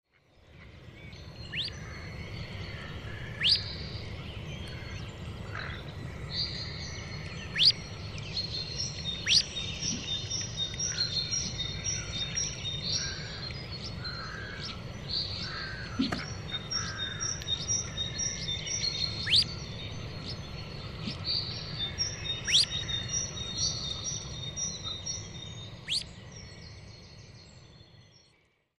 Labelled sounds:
Mandarin Duck (Aix galericulata)
- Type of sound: call, calls, song
- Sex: female, male
- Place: Bellenkrappen, Waldpark, Mannheim, Germany
- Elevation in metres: 102
- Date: 2012-03-14 06:18
- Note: Some are the same birds as in XC96992. Calls and display grunts of males. Soft call of a female at 5 sec.. Birds seen. Recording equipment: Telinga Pro 7 Stereo Dat Mic, Sound devices 702